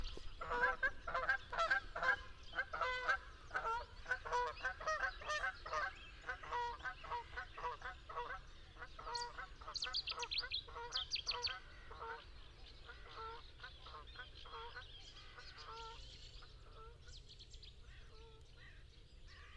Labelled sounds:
Canada Goose (Branta canadensis)
- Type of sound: call, flight call
- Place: Mendip District, (near Westhay), Somerset, England, United Kingdom
- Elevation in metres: 0
- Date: 2019-04-29 05:45
- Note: Greylag goose call ... not filtered ... parabolic ... background noise